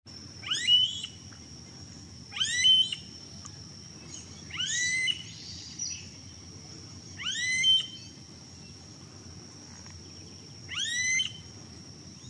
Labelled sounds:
Smooth-billed Ani (Crotophaga ani)
- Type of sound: song
- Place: Coqueiro Seco, Alagoas, Brazil
- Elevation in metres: 20
- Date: 2020-09-17 06:30